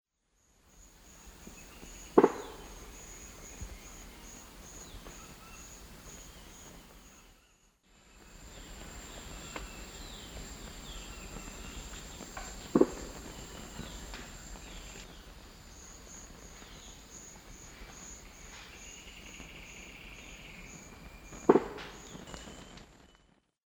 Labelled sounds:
Red-necked Woodpecker (Campephilus rubricollis)
- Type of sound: drum
- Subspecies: rubricollis
- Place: Orellana: 'Maxus' road km 37 (27 km SSE Pompeya), Ecuador
- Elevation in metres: 275